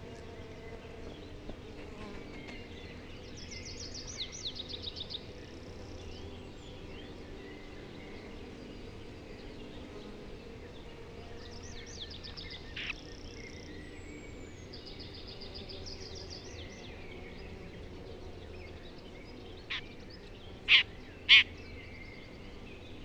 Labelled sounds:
Red-backed Shrike (Lanius collurio)
- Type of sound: song